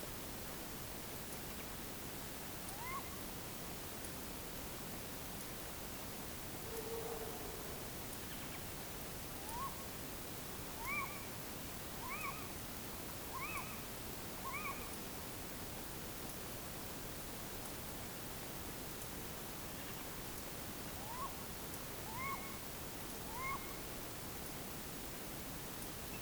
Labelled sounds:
Little Owl (Athene noctua)